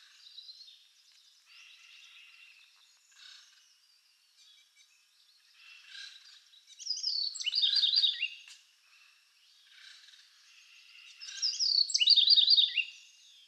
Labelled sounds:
House Wren (Troglodytes aedon)
- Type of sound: song